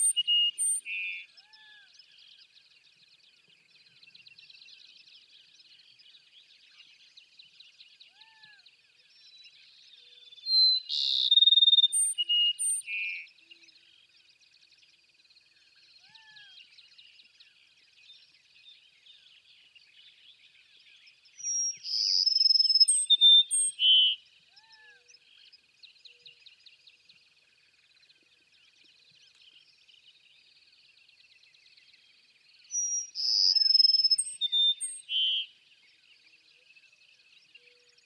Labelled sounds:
Cassin's Sparrow (Peucaea cassinii)
- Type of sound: dawn song